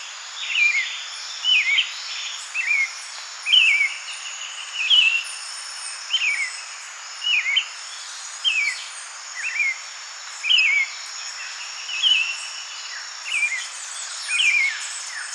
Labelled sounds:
Dagua Thrush (Turdus daguae)
- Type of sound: song